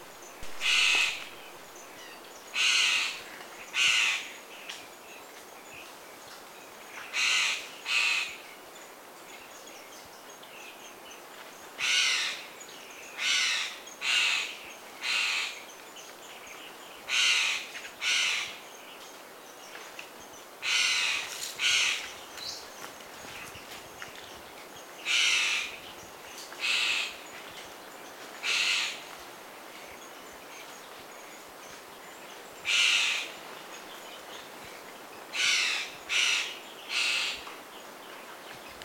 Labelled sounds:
Collared Treepie (Dendrocitta frontalis)
- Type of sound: call
- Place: Sessni Camp, Eaglenest, Arunachal Pradesh, India
- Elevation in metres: 1600
- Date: 2017-03-04 16:00
- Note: One in dense bamboo, a few km below Bompu camp at 1600m